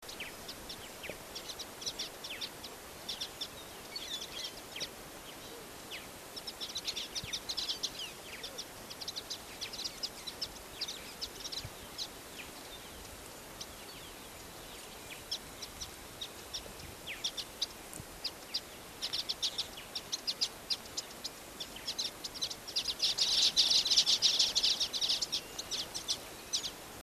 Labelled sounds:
Common Waxbill (Estrilda astrild)
- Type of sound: Call, alarm
- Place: Amboseli National Park, Kenya
- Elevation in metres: 1132
- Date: 2011-02-20